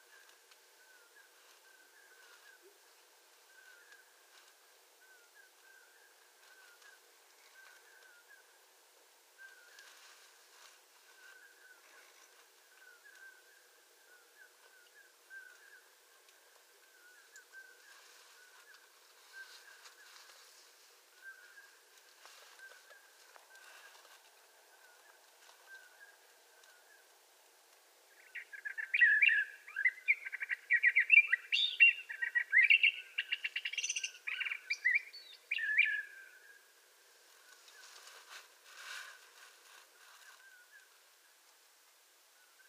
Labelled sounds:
Curve-billed Thrasher (Toxostoma curvirostre)
- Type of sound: dawn song